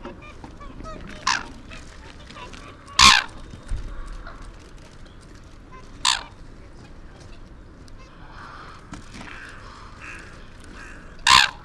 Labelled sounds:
Red-crowned Crane (Grus japonensis)